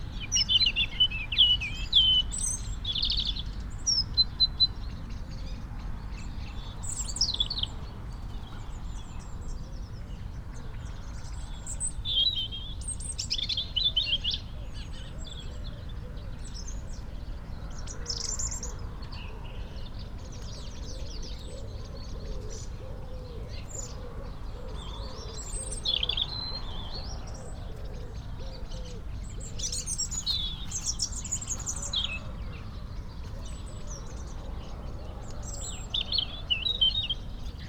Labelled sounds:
European Robin (Erithacus rubecula)
- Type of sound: song